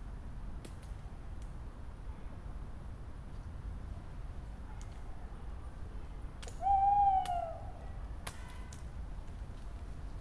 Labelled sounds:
Tawny Owl (Strix aluco)
- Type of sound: song